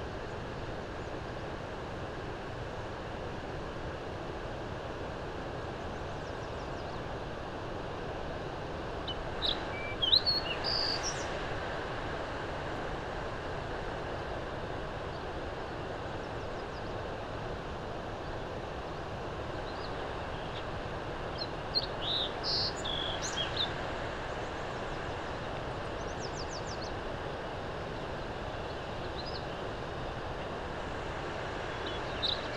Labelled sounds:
Slate-colored Fox Sparrow (Passerella schistacea)